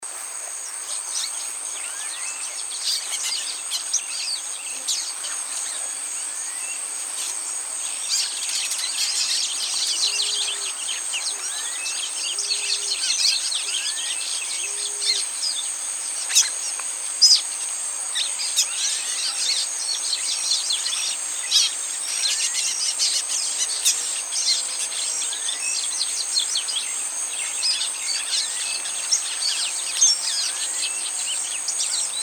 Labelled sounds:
Double-collared Seedeater (Sporophila caerulescens)
- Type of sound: song
- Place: Peru S Iberia at bank of Rio Tahuamanu, Madre de Dios, Peru
- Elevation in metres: 300
- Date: 2011-11-15 15:30